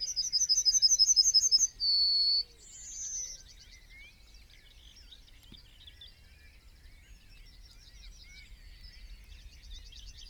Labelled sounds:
Yellowhammer (Emberiza citrinella)
- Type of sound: song